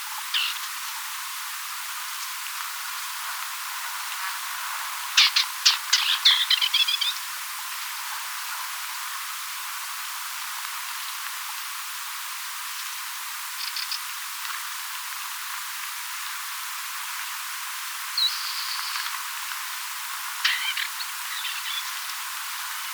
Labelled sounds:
Dartford Warbler (Curruca undata)
- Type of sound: call, song
- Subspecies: undata
- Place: Mexilhoeira Grande, Portimão, Faro, Portugal
- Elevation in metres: 130
- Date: 2019-06-29 08:30
- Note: two short strophes of song after playback, as well as two types of calls